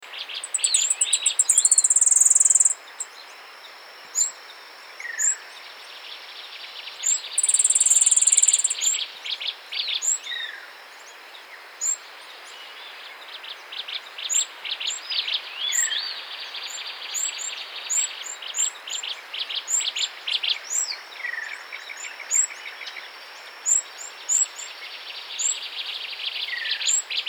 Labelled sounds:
Red-throated Twinspot (Hypargos niveoguttatus)
- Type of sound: call
- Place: Malawi - Luwawa Forest Lodge area, Mzimba, Northern Region, Malawi
- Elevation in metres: 1600
- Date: 2015-11-29 06:21